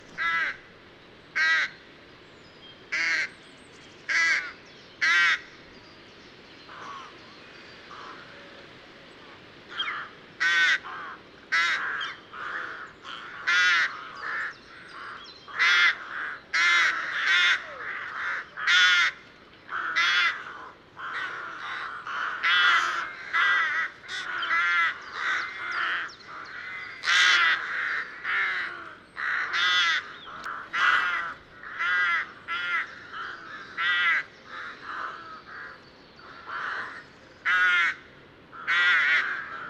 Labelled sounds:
Rook (Corvus frugilegus)
- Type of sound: call, flight call
- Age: adult
- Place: Arrondissement de Mons (near Hensies), Hainaut, Région Wallonne, Belgium
- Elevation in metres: 20
- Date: 2024-03-17 12:00
- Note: Several calls in a colony of 40 nets. A bit windy, not edited. Same as XC883861 and XC884118 for micro comparisons